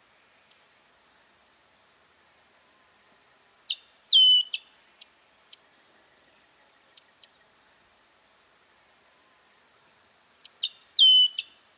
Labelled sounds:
Rufous-winged Sparrow (Peucaea carpalis)
- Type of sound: song